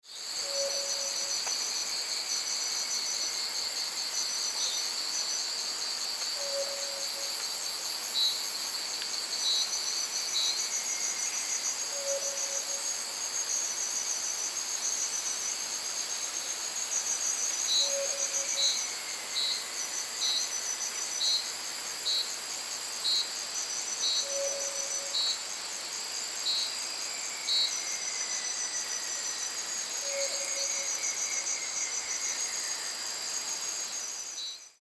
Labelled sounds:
Zigzag Heron (Zebrilus undulatus)
- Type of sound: song
- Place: Ouanary aircraft and digue, French Guiana
- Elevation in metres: 2
- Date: 2010-03-12